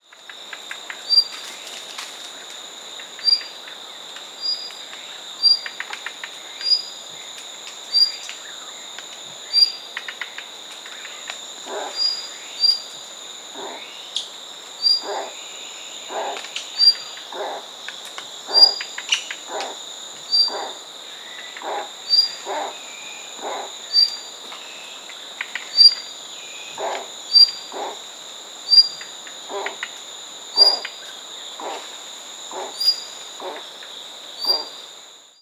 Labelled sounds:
White-tailed Robin (Myiomela leucura)
- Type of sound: call
- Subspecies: montium
- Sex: male
- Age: adult
- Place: Alishan Township, Chiayi County, Taiwan
- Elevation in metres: 2100
- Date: 2017-09-26 18:30